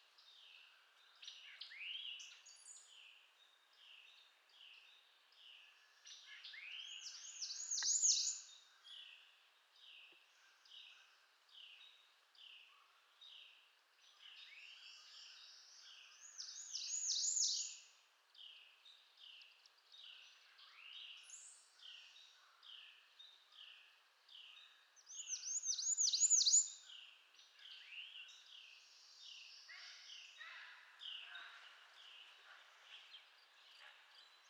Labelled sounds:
American Redstart (Setophaga ruticilla)
- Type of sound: song